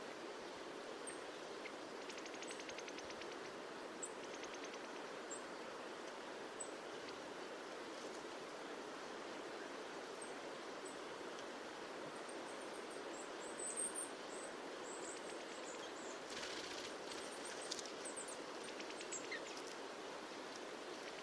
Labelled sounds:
Hazel Grouse (Tetrastes bonasia)
- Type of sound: call